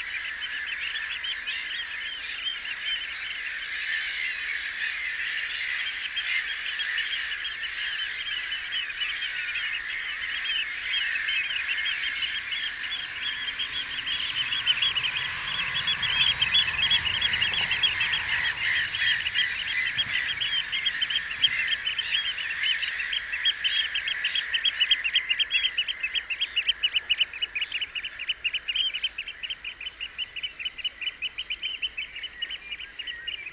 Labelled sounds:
Eurasian Oystercatcher (Haematopus ostralegus)